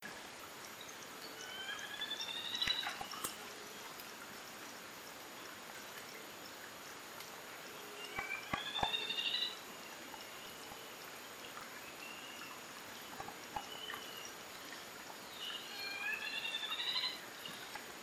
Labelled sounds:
Little Cuckoo (Coccycua minuta)
- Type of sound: song
- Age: adult
- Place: Taquaral de Goiás, Taquaral de Goiás, Goiás, Brazil
- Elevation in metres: 750
- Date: 2022-07-24 8:31